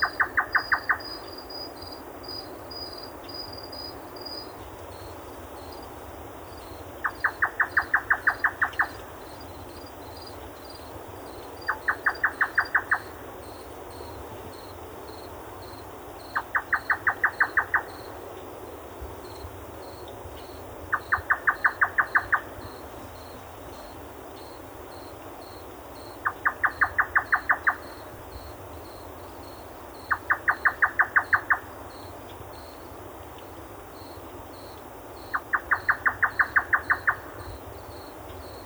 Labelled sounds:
Grey Nightjar (Caprimulgus jotaka)
- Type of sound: song